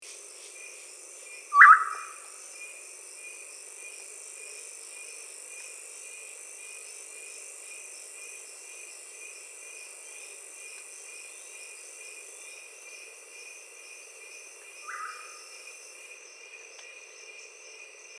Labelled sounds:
Black-capped Tinamou (Crypturellus atrocapillus)
- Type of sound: song
- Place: Oceania, Madre de Dios, Peru
- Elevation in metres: 250
- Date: 2009-10-29 11:40